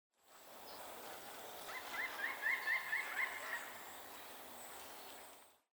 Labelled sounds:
Pileated Woodpecker (Dryocopus pileatus)
- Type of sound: call
- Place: Congaree National Park (near Gadsden), Richland County, South Carolina, United States
- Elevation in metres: 50
- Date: 2014-11-10 07:18
- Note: not seen in swamp